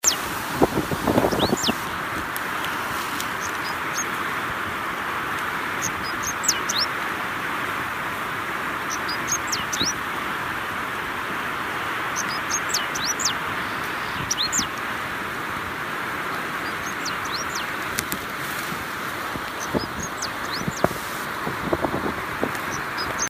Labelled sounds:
Correndera Pipit (Anthus correndera)
- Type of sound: song
- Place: Chonchi (near Cucao), Chiloe, X Región, Chile
- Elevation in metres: 0
- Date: 2016-12-31 14:00